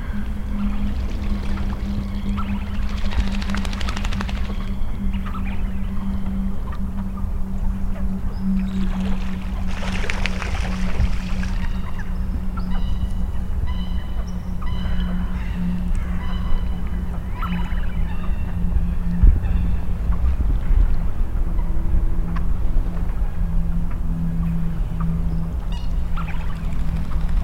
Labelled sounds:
Tufted Duck (Aythya fuligula)
- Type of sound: song